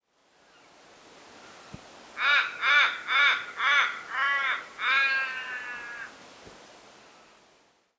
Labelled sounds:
Little Raven (Corvus mellori)
- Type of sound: call
- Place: Monarto Woodlands, The Rural City of Murray Bridge, South Australia, Australia
- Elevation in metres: 200
- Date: 2020-07-26 11:26
- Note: Single call from individual. Amplification Peak -3.0dB, High Pass Filter 12dB 300Hz, Noise Reduction 300Hz 12dB